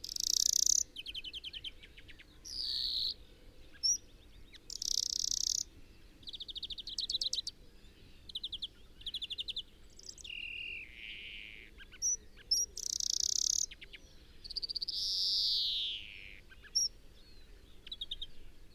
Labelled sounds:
European Greenfinch (Chloris chloris)